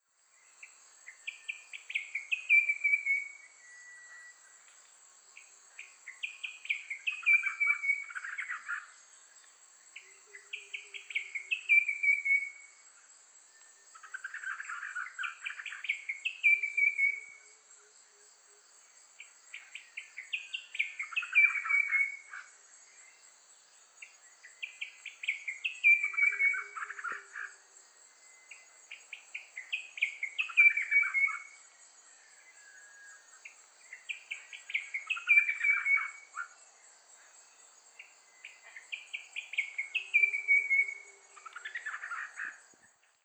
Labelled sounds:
Puvel's Illadopsis (Illadopsis puveli)
- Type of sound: song
- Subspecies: puveli
- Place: Forêt de Boukitingo, Oussouye, Casamance, Senegal
- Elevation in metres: 30
- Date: 2019-07-04 07:00
- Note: Background bulbul Eurillas virens?